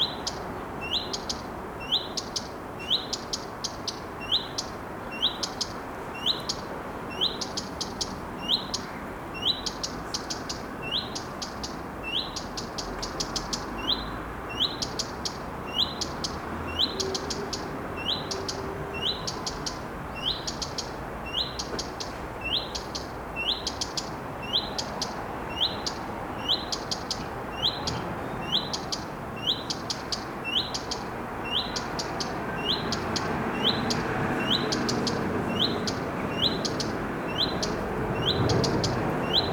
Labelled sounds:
Common Redstart (Phoenicurus phoenicurus)
- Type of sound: alarm call